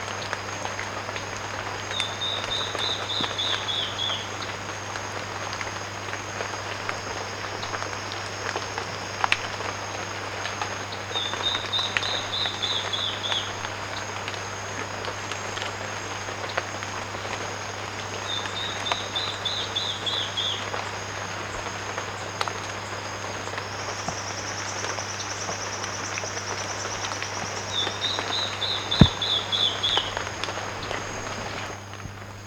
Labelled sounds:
Black-faced Antbird (Myrmoborus myotherinus)
- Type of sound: song
- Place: Yasuni Research Station, Ecuador
- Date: 2001-09-25 07:05
- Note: Perch height 2 m. Distance to mike: 10 m. Response to playback. Bird approached on playback. songs given in response to song from SE Peru. Habitat: Evergreen lowland forest, Terra firme forest, Ridge-top. Ref: EC02B240